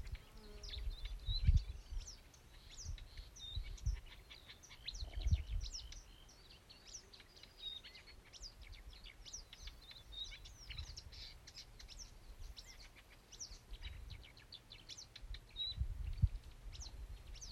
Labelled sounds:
Marsh Warbler (Acrocephalus palustris)
- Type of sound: song